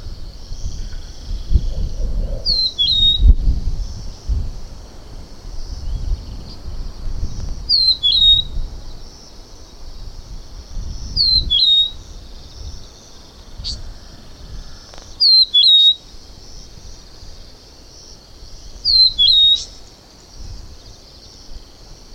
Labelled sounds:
Rufous-naped Lark (Mirafra africana)
- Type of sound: call